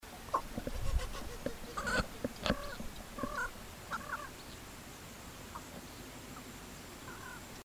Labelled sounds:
Indian Pond Heron (Ardeola grayii)
- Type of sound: flight call
- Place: saldi pond, India
- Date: 2012-07-05